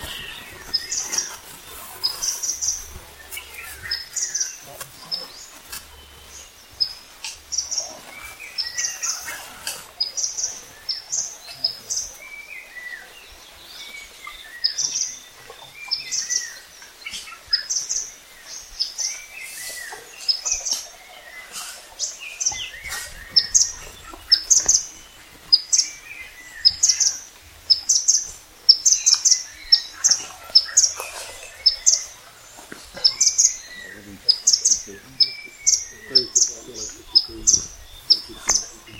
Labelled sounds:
Fire-breasted Flowerpecker (Dicaeum ignipectus)
- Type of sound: call, song
- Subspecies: cambodianum
- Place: Tmat Boey, Preah Vihear Province, Cambodia
- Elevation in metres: 70
- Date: 2015-02-07 16:30